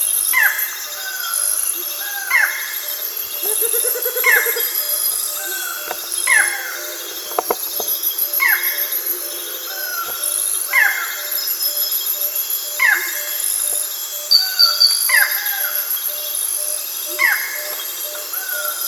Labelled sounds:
Lined Forest Falcon (Micrastur gilvicollis)
- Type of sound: song